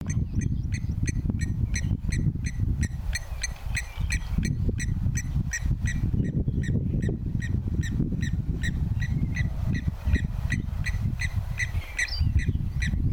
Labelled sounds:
Blacksmith Lapwing (Vanellus armatus)
- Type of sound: call
- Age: adult
- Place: Seven Dams Conservancy, Bloemfontein, Free State, South Africa
- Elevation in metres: 1400
- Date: 2021-09-19 09:00